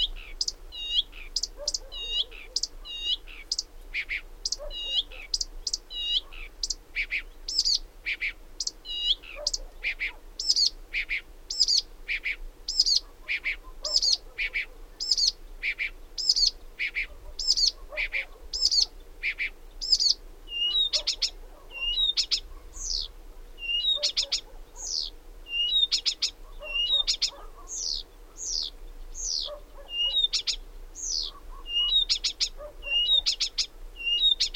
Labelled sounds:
Blyth's Reed Warbler (Acrocephalus dumetorum)
- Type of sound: song